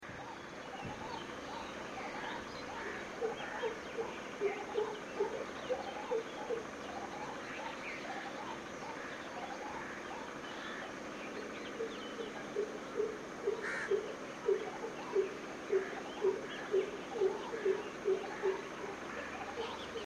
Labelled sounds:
Greater Coucal (Centropus sinensis)
- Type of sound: call
- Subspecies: parroti
- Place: Durgapur, Bardhaman, West Bengal, India
- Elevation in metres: 80
- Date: 2014-02-20 16:43